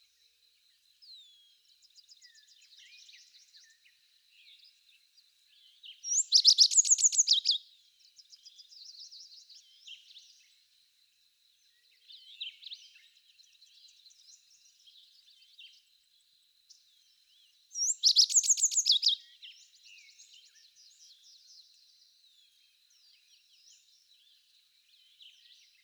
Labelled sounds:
Oaxaca Sparrow (Aimophila notosticta)
- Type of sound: song